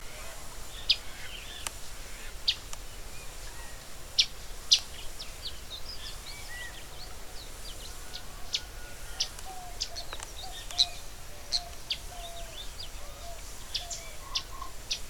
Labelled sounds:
Mangrove Warbler (Setophaga petechia)
- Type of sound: call
- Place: Puerto Arista, Chiapas 0 -, Mexico
- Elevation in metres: 20
- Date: 2001-03-16 18:00